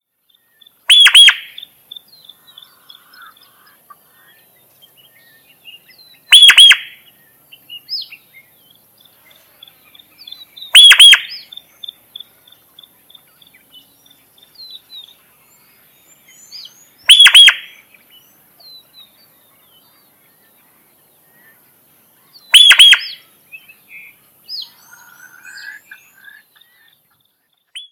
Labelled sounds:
Crimson-breasted Shrike (Laniarius atrococcineus)
- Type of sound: call
- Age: adult
- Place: JB Marks Local Municipality, Southern DC, North West, South Africa
- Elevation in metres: 1400
- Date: 2019-12-11 07:30
- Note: Perhaps of interest. This was the call made by the rare Yellow form of the Crimson-breasted Shrike